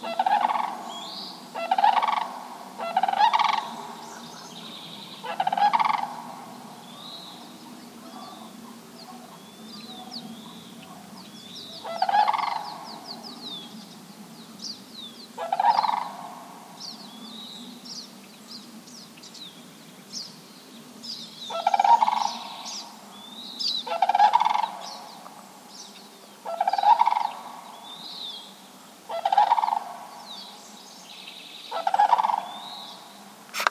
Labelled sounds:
Sandhill Crane (Antigone canadensis)
- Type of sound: call